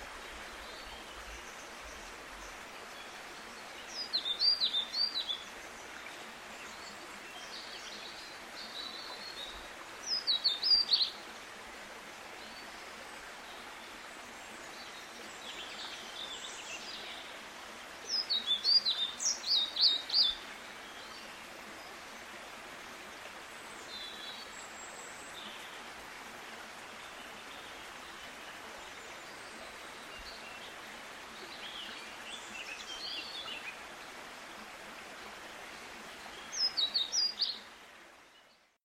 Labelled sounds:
European Pied Flycatcher (Ficedula hypoleuca)
- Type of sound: song